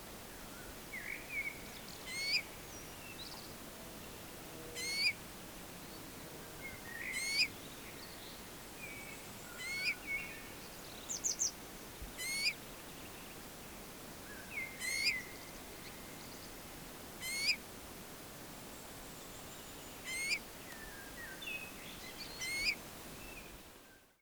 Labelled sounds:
Azores Bullfinch (Pyrrhula murina)
- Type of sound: call